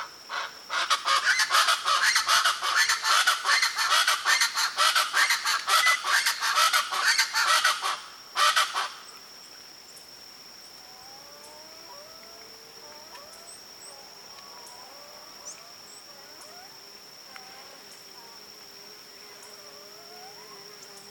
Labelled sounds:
Speckled Chachalaca (Ortalis guttata)